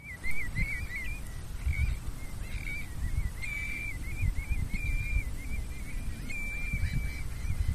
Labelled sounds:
Common Redshank (Tringa totanus)
- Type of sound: call, song
- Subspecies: totanus
- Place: Delta de l' Ebre - Salines de Sant Antoni, Spain
- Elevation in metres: 0
- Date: 2023-05-06 19:35